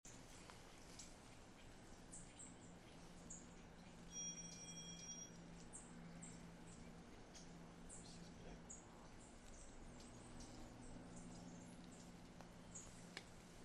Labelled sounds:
White-eared Solitaire (Entomodestes leucotis)
- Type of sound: song
- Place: Huánuco: Paty Trail, Peru
- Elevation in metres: 2300
- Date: 2016-08-06 11:00
- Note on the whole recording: Single song at 0:09 seconds, but the "tearing" sound at c. 0:22 seconds appeared to also to be made by the bird